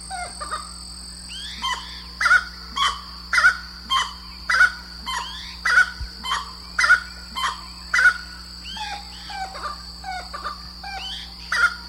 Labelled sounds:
Grey-cowled Wood Rail (Aramides cajaneus)
- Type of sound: song